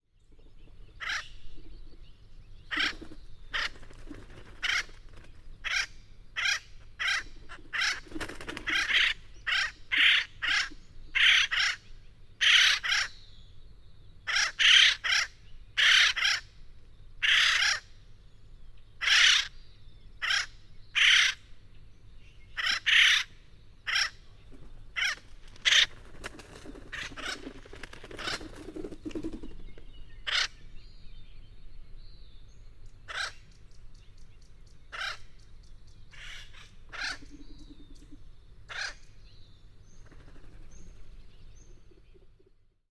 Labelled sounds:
Acorn Woodpecker (Melanerpes formicivorus)
- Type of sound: call
- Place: Cave Creek, Chiricahua Mountains, Cochise County, Arizona, United States
- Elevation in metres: 1570
- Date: 2008-07-11 08:05
- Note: Two Acorn Woodpeckers chasing a Mexican Jay out of their tree